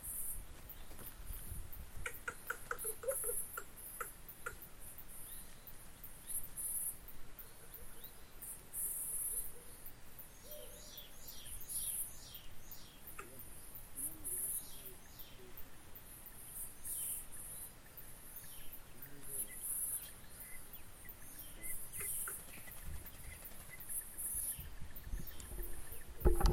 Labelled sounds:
Andean Motmot (Momotus aequatorialis)